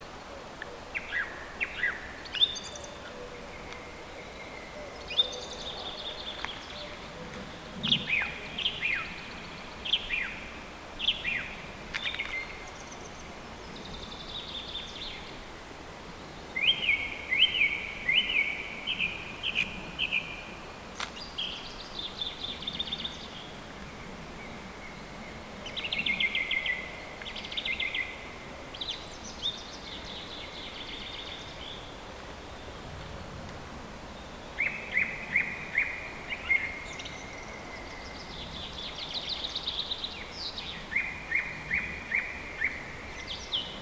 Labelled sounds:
Song Thrush (Turdus philomelos)
- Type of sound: song
- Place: Urzhumka, Russian Federation
- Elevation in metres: 100
- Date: 2012-04-28